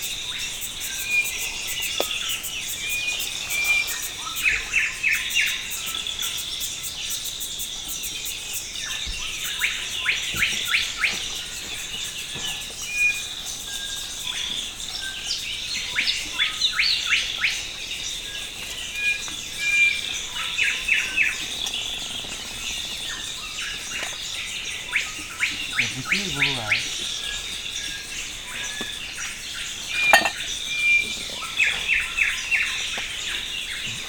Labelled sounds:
Bougainville Whistler (Pachycephala richardsi)
- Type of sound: song